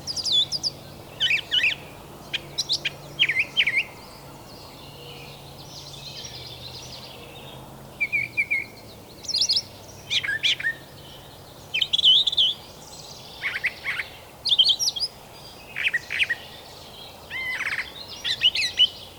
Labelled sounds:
Brown Thrasher (Toxostoma rufum)
- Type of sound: song